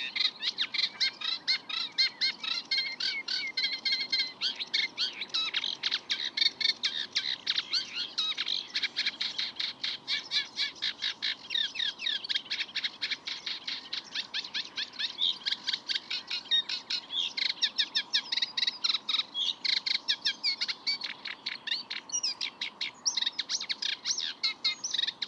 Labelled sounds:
Eurasian Reed Warbler (Acrocephalus scirpaceus)
- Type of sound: song